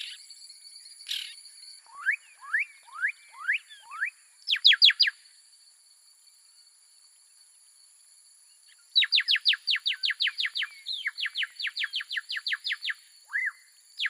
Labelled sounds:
Black-capped Donacobius (Donacobius atricapilla)